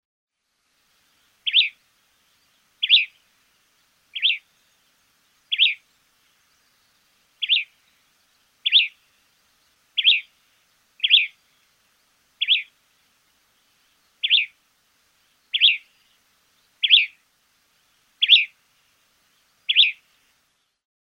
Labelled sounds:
Chilean Elaenia (Elaenia chilensis)
- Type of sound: Dawn song
- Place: Parque Nacional Lanin (Termas de Epulaufquen), Neuquen, Argentina
- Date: 2004-02-07